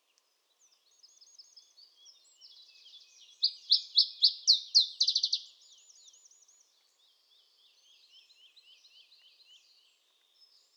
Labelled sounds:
Iberian Chiffchaff (Phylloscopus ibericus)
- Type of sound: song